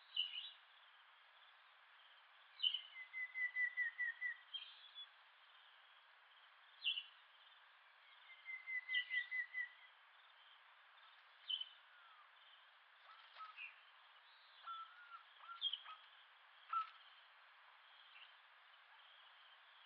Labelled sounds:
Montezuma Quail (Cyrtonyx montezumae)
- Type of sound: call
- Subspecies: mearnsi
- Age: adult
- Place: Rucker Canyon, Chiricahua Mountains, United States
- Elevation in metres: 1800
- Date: 2020-06-03 07:17
- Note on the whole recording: I had flushed a pair that landed somewhat apart, and I waited, and there were high, piping contact notes, I believe by the male, and eventually some different, louder calls after 1:56, I believe by the female, and eventually I saw the male running rapidly uphill and presumably they were re-united because they went quiet